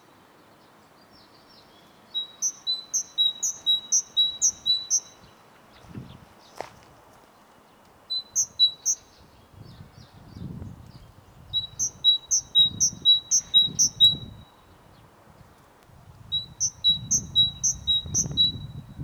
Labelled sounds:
Great Tit (Parus major)